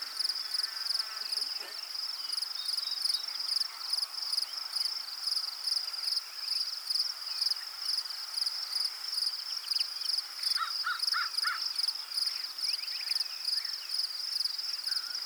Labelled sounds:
Upland Sandpiper (Bartramia longicauda)